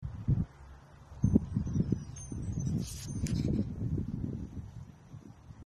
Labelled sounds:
Great Tit (Parus major)
- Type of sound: begging call, call
- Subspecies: major
- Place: Beersel Diepenbeemd (near Beersel), Vlaams-Brabant, Vlaanderen, Belgium
- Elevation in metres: 50
- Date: 2015-04-18 13:00
- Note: The bird was in a bush, flapping its wings in a begging behaviour (maybe an adult female ?) and repeatedly making these strange synthetic-like calls. The recording is short ( only 1 call, but multiple heard ) because the bird noticed my presence and stood quiet and still when I started recording